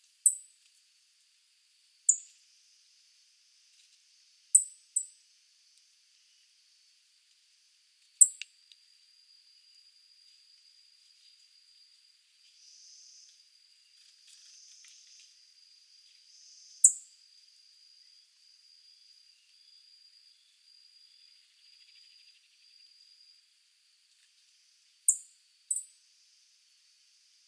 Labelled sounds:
Slate-throated Whitestart (Myioborus miniatus)
- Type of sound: call
- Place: Reinita Cielo Azul ProAves Reserve, Santander, Colombia
- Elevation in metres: 1400
- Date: 2016-12-24 10:00